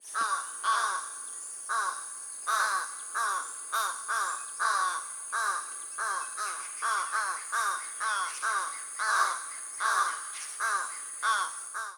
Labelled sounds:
Slender-billed Crow (Corvus enca)
- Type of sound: song
- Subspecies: compilator
- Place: Teupah Barat, Kabupaten Simeulue, Aceh, Indonesia
- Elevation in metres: 20
- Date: 2017-03-23 07:30